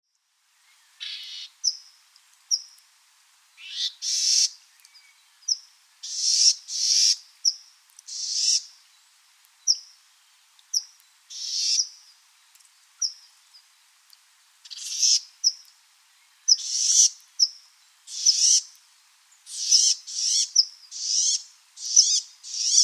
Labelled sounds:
Common Whitethroat (Curruca communis)
- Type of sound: alarm call
- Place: Lümanda vald, Saaremaa, Estonia
- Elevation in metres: 0
- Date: 2017-07-13 10:17
- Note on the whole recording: Also alarming Meadow Pipit. Cause unknown. Recorded from webcam Beaver (Kobras), Lümanda vald, Saaremaa, Estonia